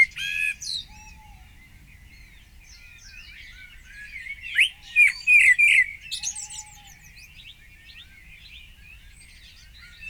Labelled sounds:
Common Blackbird (Turdus merula)
- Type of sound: song